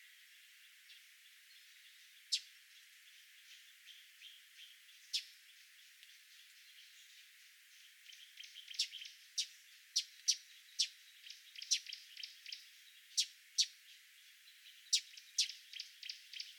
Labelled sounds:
Northern Double-collared Sunbird (Cinnyris reichenowi)
- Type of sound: call
- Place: Agoro Agu Forest Reserve, Lamwo, Northern Region, Uganda
- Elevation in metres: 1900
- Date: 2016-08-08 08:30